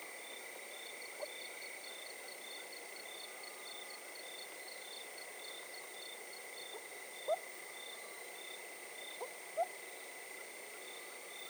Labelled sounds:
Pauraque (Nyctidromus albicollis)
- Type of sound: call